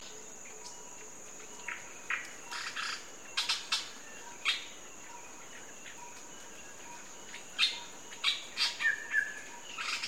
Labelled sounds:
Shining Drongo (Dicrurus atripennis)
- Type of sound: song
- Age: adult
- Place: Mont Tonkoui (upper area), Man, Montagnes District, Ivory Coast
- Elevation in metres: 1100
- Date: 2020-01-10 09:30
- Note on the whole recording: Singing inside rather dense secondary forest